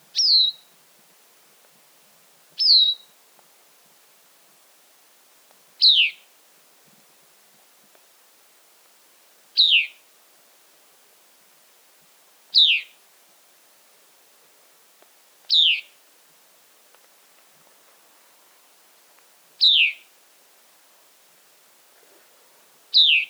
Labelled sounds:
Bicknell's Thrush (Catharus bicknelli)
- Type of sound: call